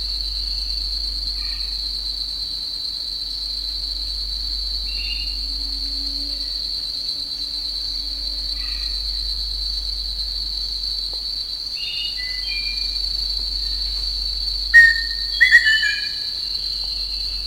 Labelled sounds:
Black-faced Antthrush (Formicarius analis)
- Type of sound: song